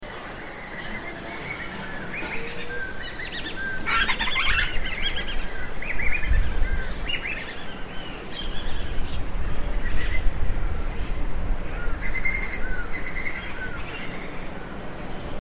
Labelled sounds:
Barolo Shearwater (Puffinus baroli)
- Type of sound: call?
- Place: Selvagem Grande, Ilhas Selvagens, Portugal
- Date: 2005-07-08
- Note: A Madeiran S-p in the foreground after a few seconds